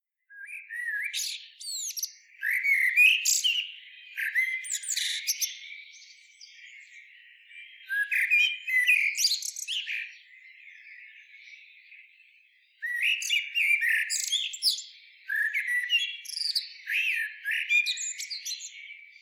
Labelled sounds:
Common Blackbird (Turdus merula)
- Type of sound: song
- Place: Essen-Werden, Ruhrgebiet, Nordrhein-Westfalen, Germany
- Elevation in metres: 90
- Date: 2016-06-26 04:48